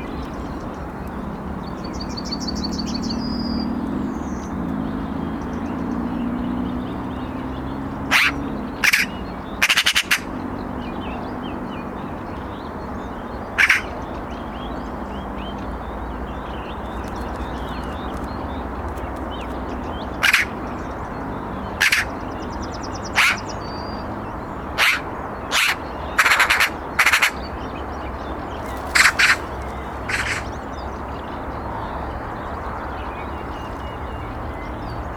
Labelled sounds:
Eurasian Magpie (Pica pica)
- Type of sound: call